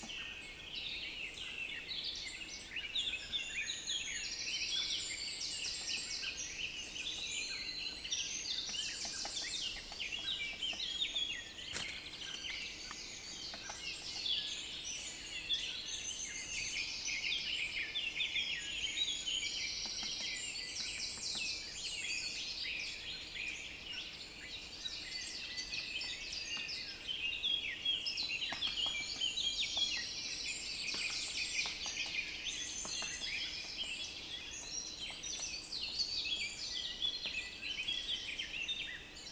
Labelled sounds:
Great Spotted Woodpecker (Dendrocopos major)